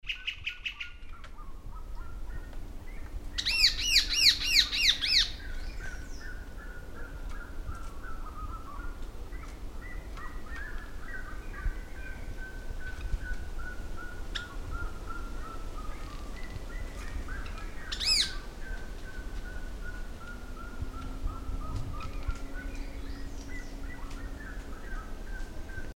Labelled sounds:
White-collared Foliage-gleaner (Anabazenops fuscus)
- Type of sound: song
- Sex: male
- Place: Santo Antonio do Pinhal, São Paulo State, Brazil
- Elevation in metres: 1300
- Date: 2006-08-25 08:00
- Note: bird in the forest